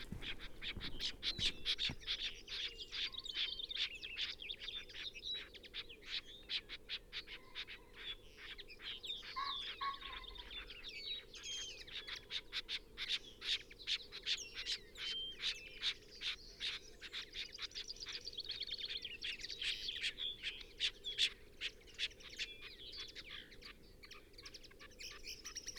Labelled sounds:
Red-legged Partridge (Alectoris rufa)
- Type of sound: call
- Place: Ryedale District, (near West Lutton), North Yorkshire, England, United Kingdom
- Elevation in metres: 100
- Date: 2019-04-20 05:38